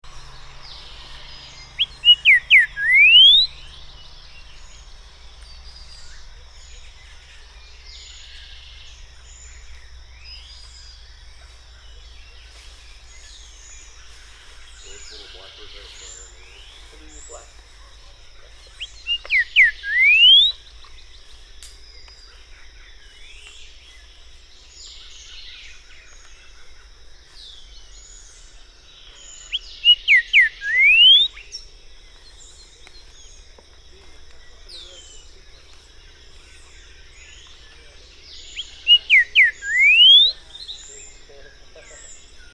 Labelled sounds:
Cinnamon-bellied Saltator (Saltator grandis)
- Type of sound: song
- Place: Eco Finca Luna del Puente, Santa Cruz de Yojoa, Departamento de Cortés, Honduras
- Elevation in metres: 650
- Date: 2019-07-04 06:26